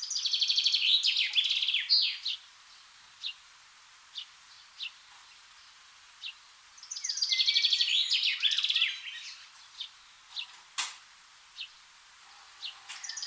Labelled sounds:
Common Chaffinch (Fringilla coelebs)
- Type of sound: song